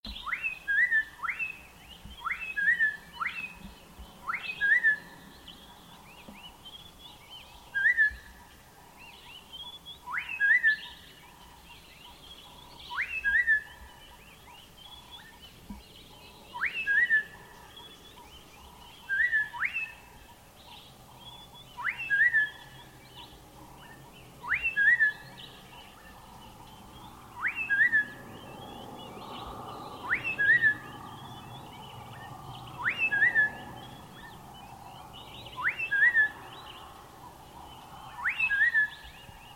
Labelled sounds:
Southern Boubou (Laniarius ferrugineus)
- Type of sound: call
- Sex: female, male
- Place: Grahamstown, Western District, Eastern Cape, South Africa
- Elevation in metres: 600
- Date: 2015-08-08 09:30
- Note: Two birds heard singing in duet in thick valley bushveld